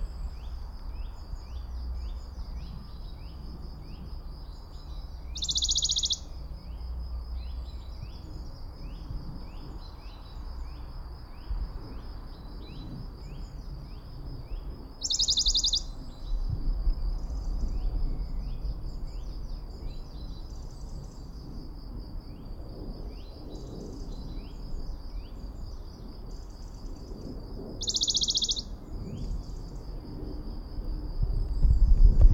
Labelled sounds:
Western Bonelli's Warbler (Phylloscopus bonelli)
- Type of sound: song